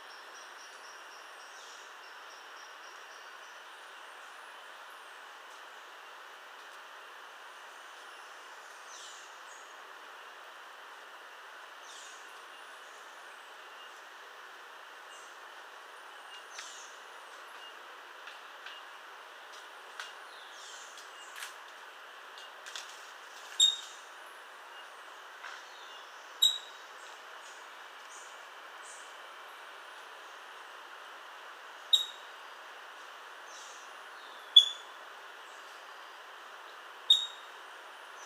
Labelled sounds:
Scale-crested Pygmy Tyrant (Lophotriccus pileatus)